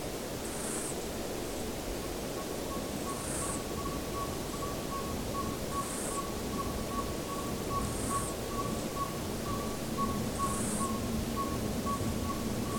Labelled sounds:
Northern Saw-whet Owl (Aegolius acadicus)